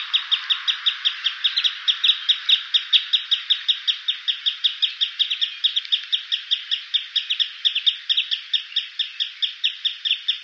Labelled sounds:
Common Redshank (Tringa totanus)
- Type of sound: alarm call
- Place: Momas, Pyrénées-Atlantiques, Aquitaine, France
- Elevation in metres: 150
- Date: 2012-07-28 09:00
- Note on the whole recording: I think of calls of Tringa glareola. The latter were many to feed in border of the lake during the recording